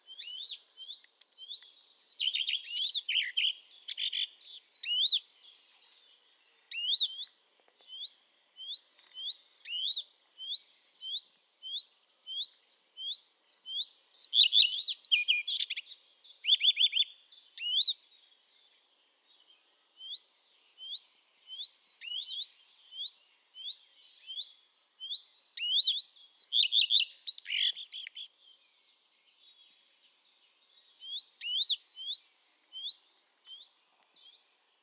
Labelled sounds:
Common Redstart (Phoenicurus phoenicurus)
- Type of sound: song
- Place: Forêt Domaniale des Trois Pignons (near Arbonne-la-Forêt), Seine-et-Marne, Île-de-France, France
- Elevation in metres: 70
- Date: 2019-06-01 06:00